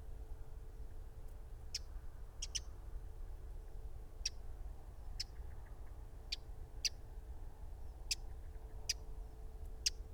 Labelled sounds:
Eurasian Wren (Troglodytes troglodytes)